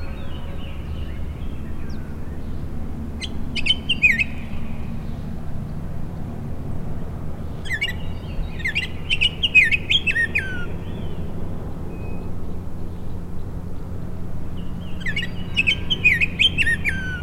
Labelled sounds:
Black-backed Grosbeak (Pheucticus aureoventris)
- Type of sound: song